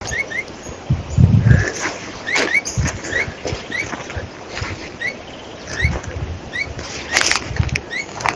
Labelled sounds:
Forty-spotted Pardalote (Pardalotus quadragintus)
- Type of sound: call, flight call, song
- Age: adult
- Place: Maria Island, Glamorgan-Spring Bay Council, Tasmania, Australia
- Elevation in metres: 10
- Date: 2023-12-31 18:30
- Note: the volume was increased with audacity afterwardsa to make the calls more audible